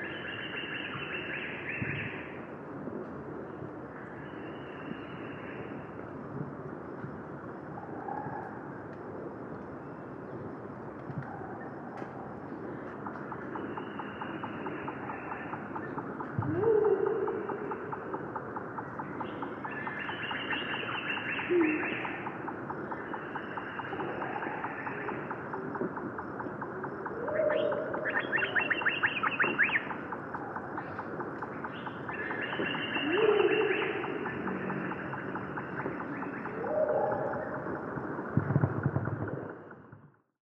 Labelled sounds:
African Wood Owl (Strix woodfordii)